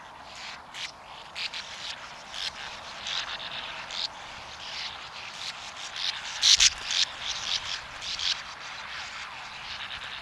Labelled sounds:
Sand Martin (Riparia riparia)